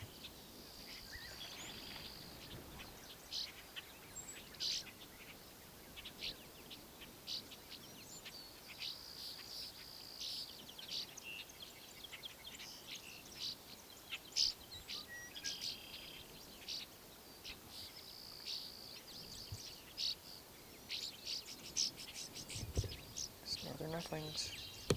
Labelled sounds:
Northern Rough-winged Swallow (Stelgidopteryx serripennis)